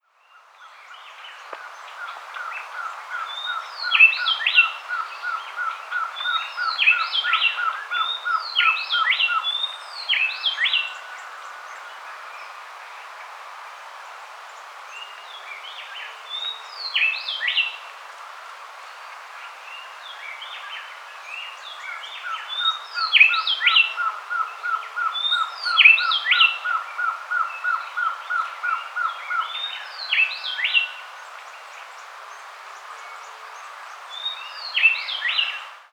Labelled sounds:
Spot-breasted Wren (Pheugopedius maculipectus)
- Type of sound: song
- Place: Santuario Bosque de Niebla, Mexico
- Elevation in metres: 1400
- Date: 2016-04-14 08:00
- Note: Understory of second growth cloud forest. Code: PTO8SA2815Pheugopedius